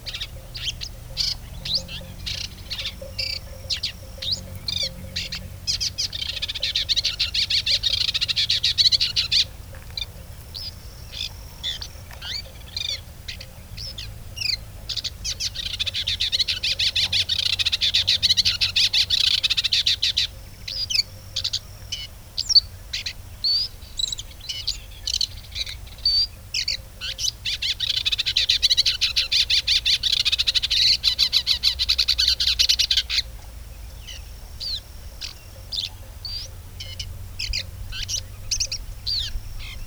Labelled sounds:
Sykes's Warbler (Iduna rama)
- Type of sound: song